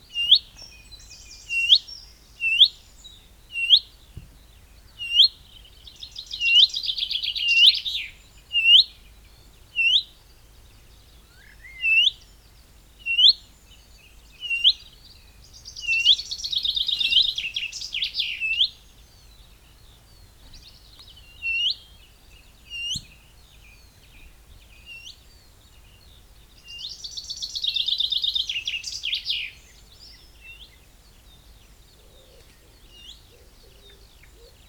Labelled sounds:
Willow Warbler (Phylloscopus trochilus)
- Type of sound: call